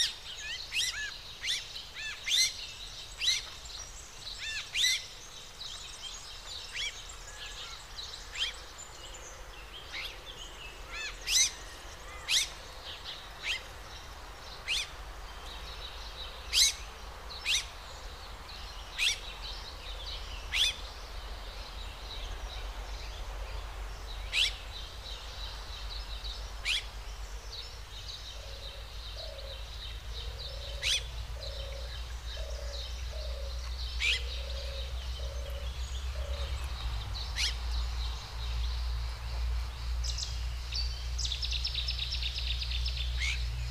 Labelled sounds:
Iberian Magpie (Cyanopica cooki)